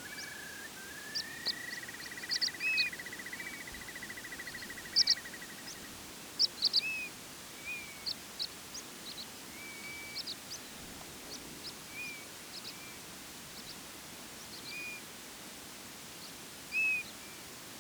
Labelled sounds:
Meadow Pipit (Anthus pratensis)